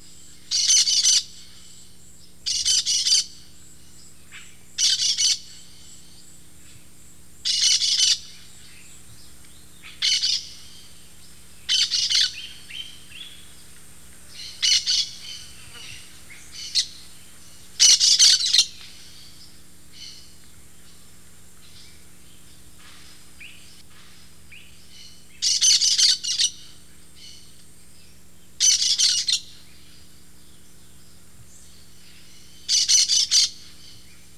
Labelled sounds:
Tui Parakeet (Brotogeris sanctithomae)
- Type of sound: call